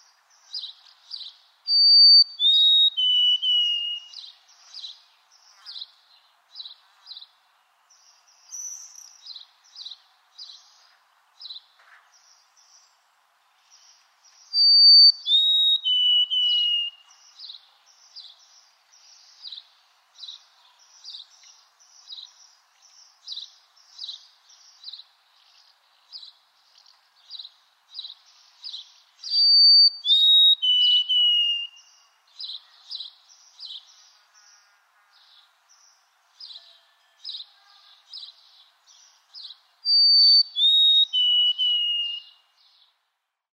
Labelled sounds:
White-throated Sparrow (Zonotrichia albicollis)
- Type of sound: song